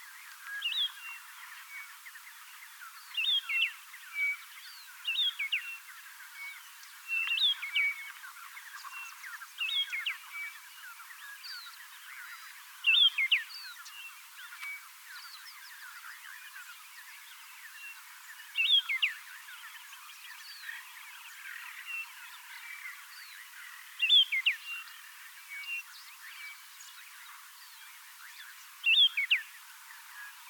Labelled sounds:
White-browed Scrub Robin (Cercotrichas leucophrys)
- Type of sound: call